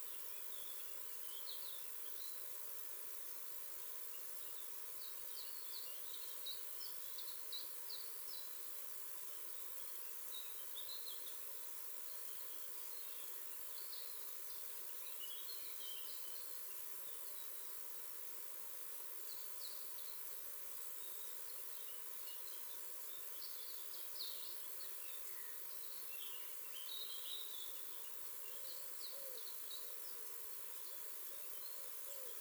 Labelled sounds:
Eurasian Blackcap (Sylvia atricapilla)
- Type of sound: song